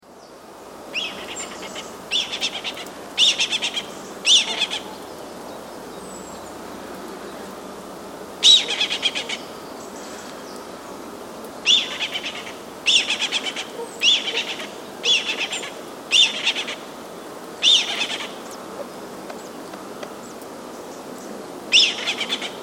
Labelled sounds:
Black Kite (Milvus migrans)
- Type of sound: flight call
- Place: Pinal do marqués, Brañas de Laíño, Dodro, A Coruña, Galicia, Spain
- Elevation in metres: 10
- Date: 2020-07-01 10:00